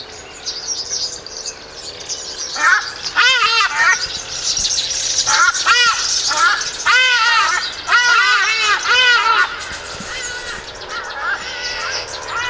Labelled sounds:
Southern Red Bishop (Euplectes orix)
- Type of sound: call